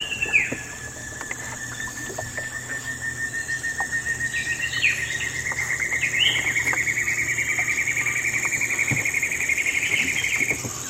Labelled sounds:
Black-and-yellow Broadbill (Eurylaimus ochromalus)
- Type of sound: song
- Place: Menanggol tributary, Lower Kinabatangan River, Sabah, Borneo, Malaysia
- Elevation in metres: 10
- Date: 2013-08-21 08:00